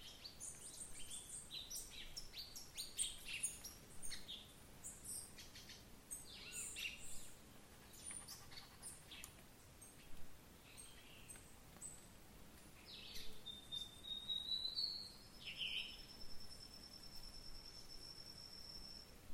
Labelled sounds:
Grey-and-gold Warbler (Myiothlypis fraseri)
- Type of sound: song